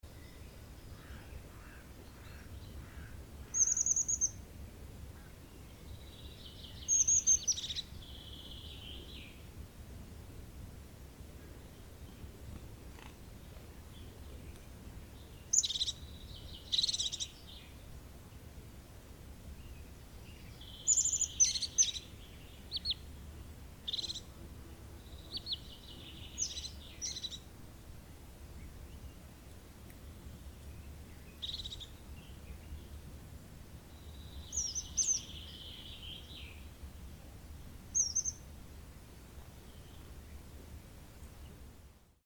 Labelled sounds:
European Crested Tit (Lophophanes cristatus)
- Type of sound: call
- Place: Helsinki, Santahamina, Finland
- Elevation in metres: 10
- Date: 2023-06-20 06:31